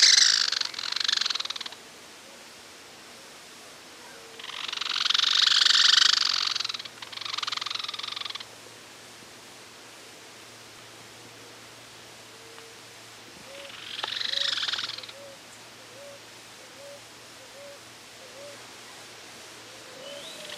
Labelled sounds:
Yellow-chinned Spinetail (Certhiaxis cinnamomeus)